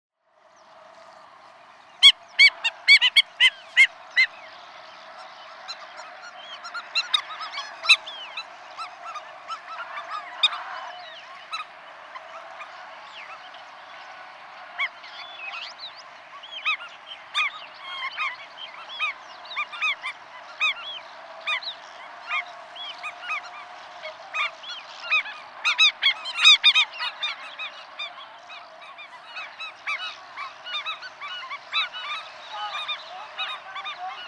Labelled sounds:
Indian Skimmer (Rynchops albicollis)
- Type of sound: call
- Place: Jaitpur Chambal, Dhaulpur, Madhya Pradesh, India
- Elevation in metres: 120
- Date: 2019-02-18 09:30
- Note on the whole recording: Calls from a group first in flight, then landing on a small mudflat. Several interaction calls. Quite some background noise from (illegal) sand mining on the river banks within the Chambal reserve